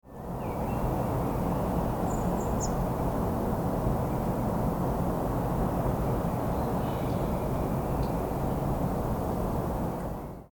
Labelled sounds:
Common Blackbird (Turdus merula)
- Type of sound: nocturnal flight call
- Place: Pihlajamäki, Helsinki, Uusimaa, Finland
- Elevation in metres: 40
- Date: 2020-03-09 04:01